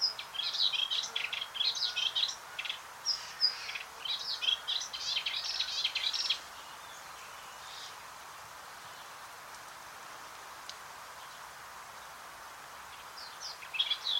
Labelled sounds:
Melodious Warbler (Hippolais polyglotta)
- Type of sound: song